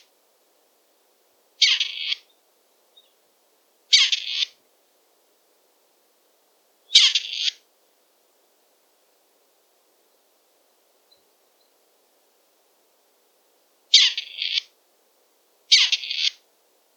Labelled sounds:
Grey Partridge (Perdix perdix)
- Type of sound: song